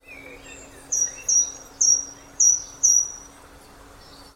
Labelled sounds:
Short-toed Treecreeper (Certhia brachydactyla)
- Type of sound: call
- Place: Centro Urbano de Santo Tirso, Porto, Portugal
- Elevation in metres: 70
- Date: 2023-06-13 14:06